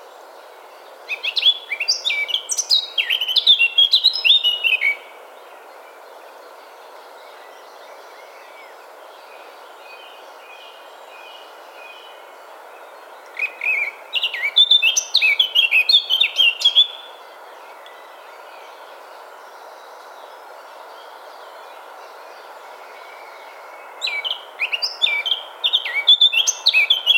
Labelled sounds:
Eurasian Blackcap (Sylvia atricapilla)
- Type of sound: song